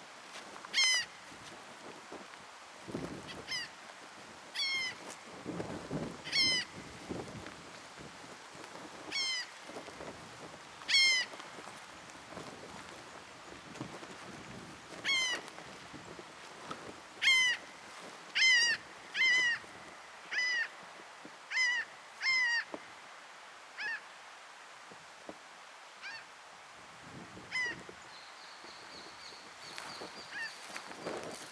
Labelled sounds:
Large-billed Tern (Phaetusa simplex)
- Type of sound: alarm call